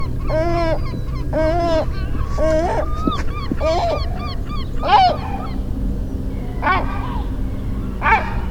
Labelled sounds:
European Herring Gull (Larus argentatus)
- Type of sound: call
- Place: Le Lenigo (near Le Croisic), Loire-Atlantique, Pays de la Loire, France
- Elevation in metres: 0
- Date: 2016-07-30 07:00
- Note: Recorded with Tascam DR05 and amplified parabole Wildtronics, mono model - Normalized with Audacity - 44 - LE CROISIC, port - Sea side, on rocks - 01/08/2016 6h59 AM. Adults crying and youngs, acute spitch